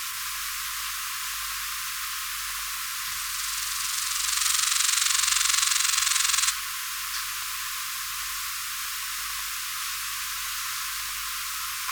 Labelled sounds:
Lesser Predatory Bush-cricket (Saga campbelli)
- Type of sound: calling song
- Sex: male
- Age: adult
- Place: Thessaloniki, Umg. Thessaloniki, Greece
- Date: 1987-08-14
- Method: studio recording
- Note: Filename: saca8701.wav; tape no.: U42/85r